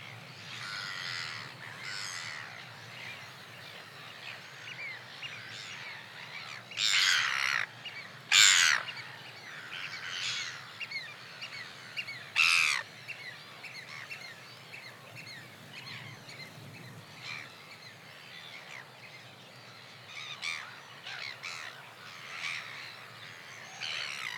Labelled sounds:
Silver Gull (Chroicocephalus novaehollandiae)
- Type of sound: call